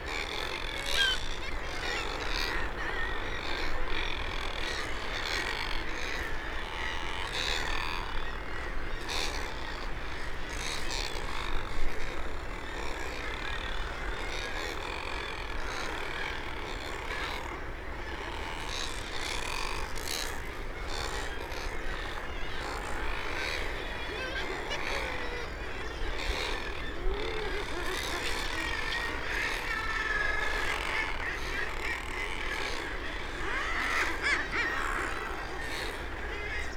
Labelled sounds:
Razorbill (Alca torda)
- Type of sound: call